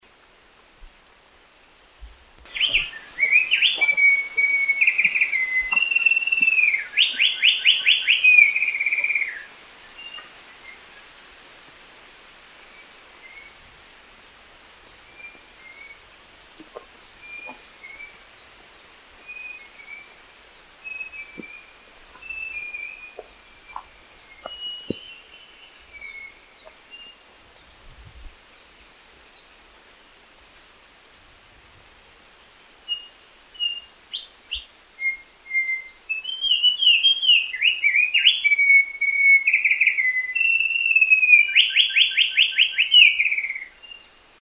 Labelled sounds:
Thick-billed Heleia (Heleia crassirostris)
- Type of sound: song
- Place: Kisol, Flores, Indonesia
- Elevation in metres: 160
- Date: 2015-06-24 08:00